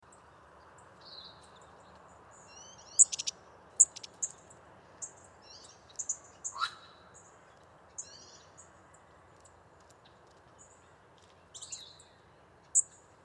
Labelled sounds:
Tasmanian Scrubwren (Sericornis humilis)
- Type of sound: call
- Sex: male
- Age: adult
- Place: Bakers Beach, Tasmania, Australia
- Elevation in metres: 10
- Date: 2020-06-29 09:00
- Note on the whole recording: Male foraging by the track